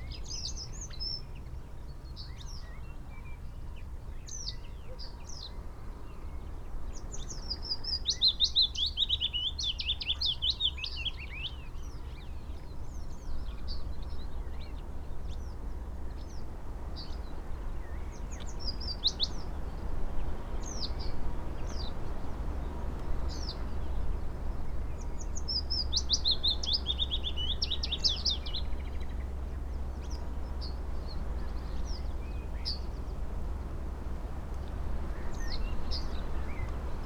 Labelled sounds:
Willow Warbler (Phylloscopus trochilus)
- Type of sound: song